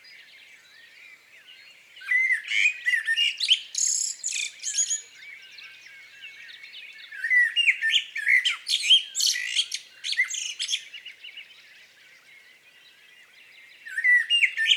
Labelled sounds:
Common Blackbird (Turdus merula)
- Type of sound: song